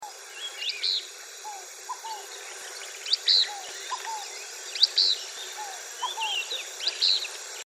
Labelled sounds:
Pale-breasted Spinetail (Synallaxis albescens)
- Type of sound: song
- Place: Margens da TO-134, Darcinópolis, State of Tocantins, Brazil
- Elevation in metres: 340
- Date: 2009-05-13 09:00